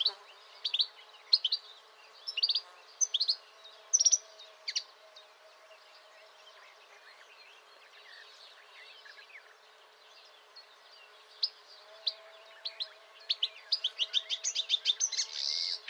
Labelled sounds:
Marsh Warbler (Acrocephalus palustris)
- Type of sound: song